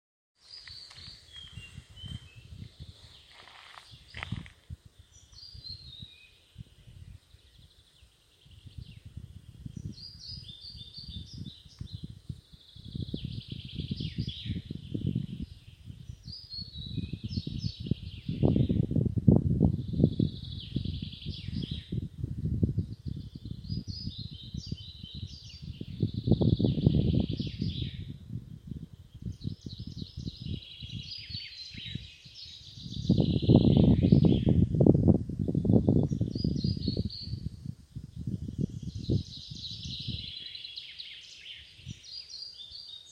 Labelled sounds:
European Pied Flycatcher (Ficedula hypoleuca)
- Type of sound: song
- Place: Nåttarö, Sweden
- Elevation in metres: 20
- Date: 2020-06-01 18:24